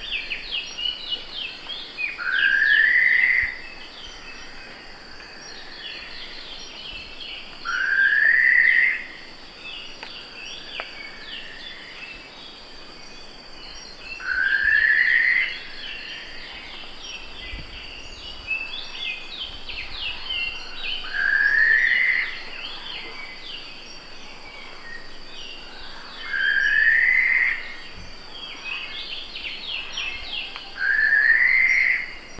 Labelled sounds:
Black-faced Pitta (Pitta anerythra)
- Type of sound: song